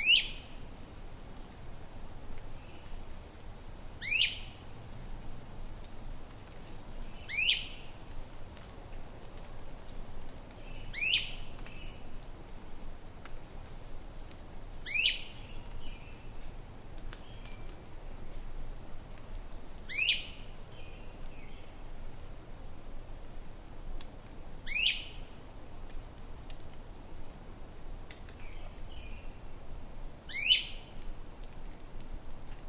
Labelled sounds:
Great Crested Flycatcher (Myiarchus crinitus)
- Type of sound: song